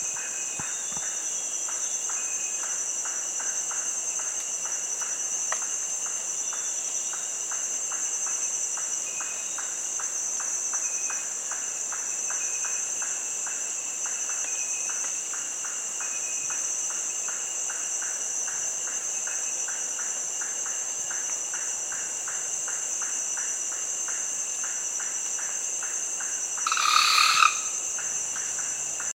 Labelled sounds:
Rufous-sided Broadbill (Smithornis rufolateralis)
- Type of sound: display flight